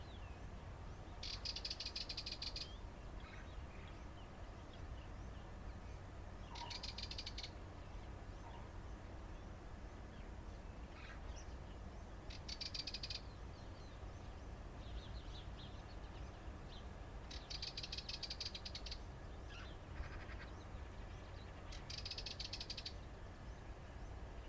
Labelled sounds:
Sardinian Warbler (Curruca melanocephala)
- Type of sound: song
- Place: Alt Camp (near El Pla de Santa Maria), Tarragona, Catalunya, Spain
- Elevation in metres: 320
- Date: 2020-09-02 08:30